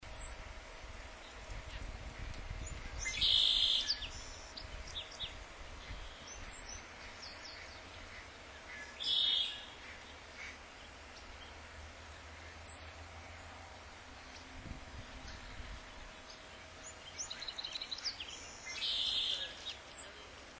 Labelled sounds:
Sooty Fox Sparrow (Passerella unalaschcensis)
- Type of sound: flight call
- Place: Swan Lake, Victoria, Vancouver Island, BC, Canada
- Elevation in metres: 60
- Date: 2011-03-28 11:00
- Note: "flight calls" given while perched